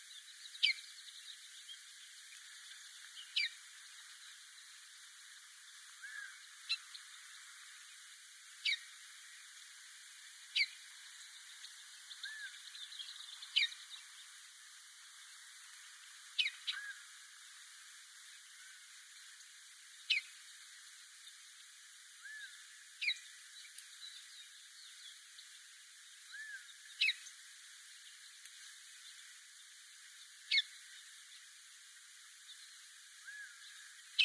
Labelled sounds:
Bullock's Oriole (Icterus bullockii)
- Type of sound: call
- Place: Blythe, Riverside County, California, United States
- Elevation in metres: 90
- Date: 2020-04-01 07:00
- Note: Singular call note